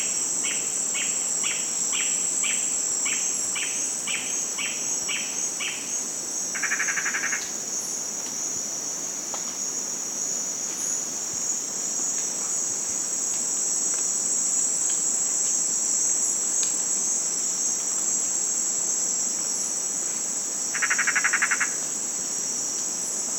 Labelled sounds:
Grey Antbird (Cercomacra cinerascens)